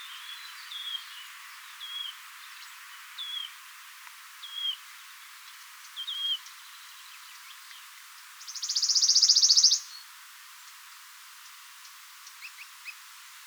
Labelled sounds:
Western Bonelli's Warbler (Phylloscopus bonelli)
- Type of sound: song